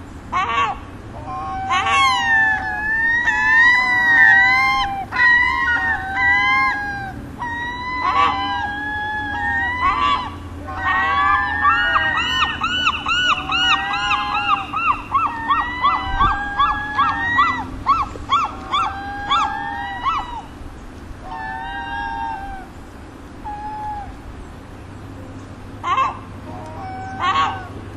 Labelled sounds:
Glaucous-winged Gull (Larus glaucescens)
- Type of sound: call